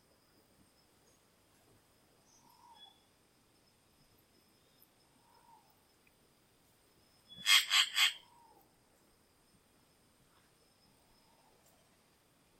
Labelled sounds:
Inca Jay (Cyanocorax yncas)